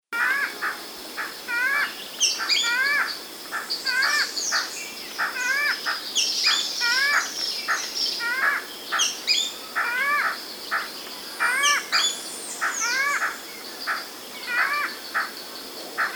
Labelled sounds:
Variable Antshrike (Thamnophilus caerulescens)
- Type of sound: call
- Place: Serra de Baturite, Ceara, Brazil
- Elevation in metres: 550
- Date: 1998-03-17 07:49
- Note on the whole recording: grounds of Hotel Remansos - upslurred voc. by female; short, monosyllabic voc. by male